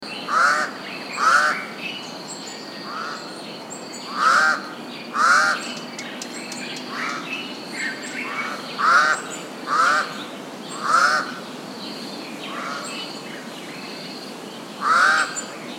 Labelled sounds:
Pied Crow (Corvus albus)
- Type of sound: call
- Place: Lilongwe, Central Region, Area 3, Malawi
- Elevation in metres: 1100
- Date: 2015-11-25 05:11